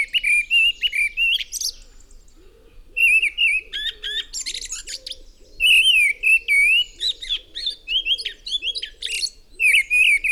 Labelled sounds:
Mistle Thrush (Turdus viscivorus)
- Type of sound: song